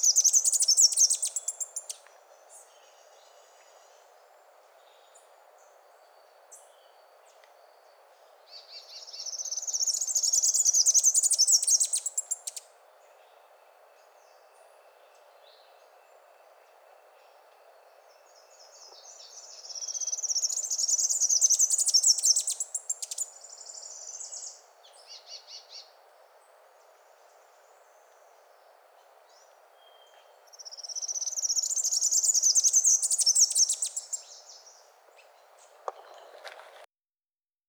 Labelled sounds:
Three-striped Warbler (Basileuterus tristriatus)
- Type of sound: song